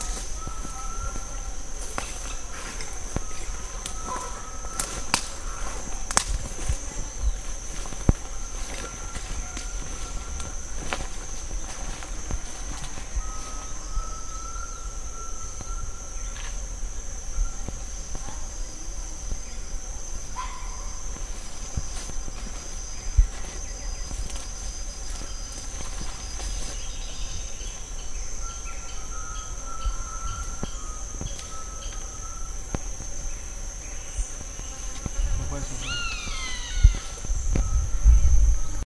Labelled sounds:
Slender-billed Kite (Helicolestes hamatus)
- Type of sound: song